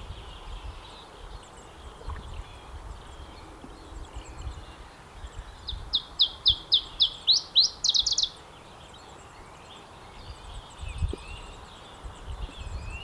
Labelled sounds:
Iberian Chiffchaff (Phylloscopus ibericus)
- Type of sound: song